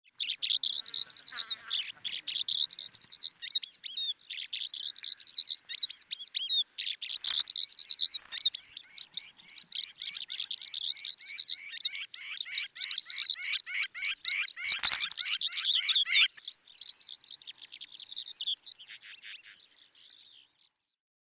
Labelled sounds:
Archer's Lark (Heteromirafra archeri)
- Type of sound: song
- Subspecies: sidamoensis
- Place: Liben plain, Ethiopia
- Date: 2015-12-13 9:30
- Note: Song during short display flight, first notes missing